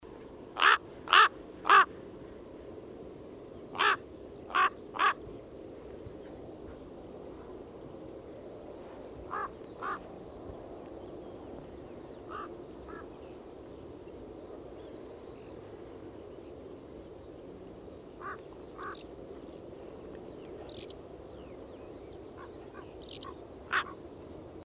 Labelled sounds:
Northern Raven (Corvus corax)
- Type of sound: flight call
- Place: Segrià (near Aspa), Lleida, Catalunya, Spain
- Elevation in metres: 260
- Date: 2024-04-06 09:00